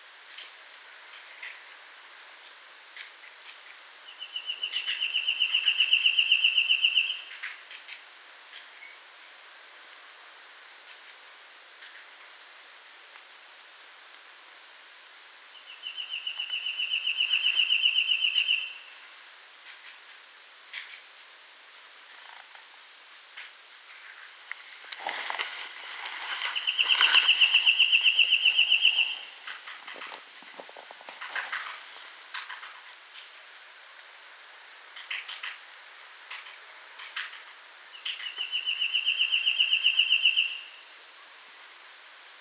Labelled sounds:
Corsican Nuthatch (Sitta whiteheadi)
- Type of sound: song
- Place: Quenza, Corse-du-Sud, Corse, France
- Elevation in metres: 1200
- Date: 2019-04-06 07:00